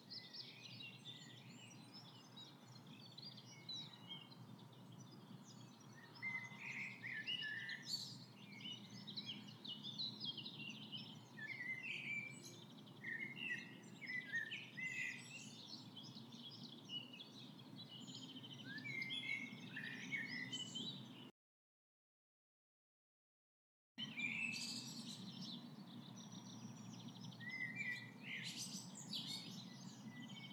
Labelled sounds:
Common Blackbird (Turdus merula)
- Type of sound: song